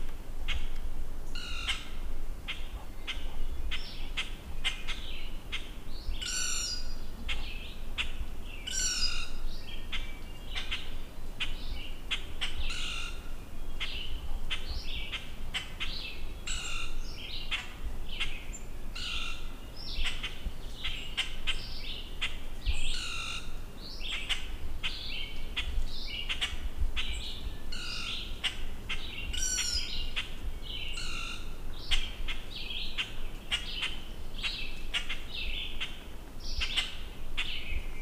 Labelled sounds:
Common Grackle (Quiscalus quiscula)
- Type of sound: song